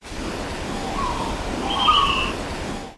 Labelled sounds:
Tiny Tyrant-Manakin (Tyranneutes virescens)
- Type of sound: song
- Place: Rio Grande forest reserve, Bolívar, Venezuela
- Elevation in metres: 160
- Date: 2015-02-07 09:00